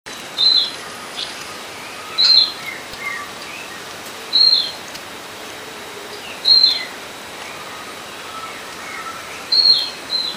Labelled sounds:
Rufous Casiornis (Casiornis rufus)
- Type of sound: song
- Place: Silvânia, Goiás, Floresta Nacional de Silvânia., Brazil
- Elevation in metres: 950
- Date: 2018-07-24 6:26